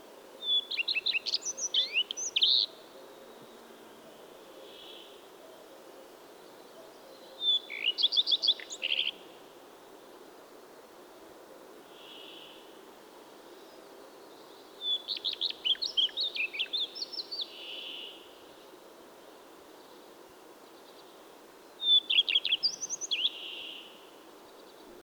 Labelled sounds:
Common Redstart (Phoenicurus phoenicurus)
- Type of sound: song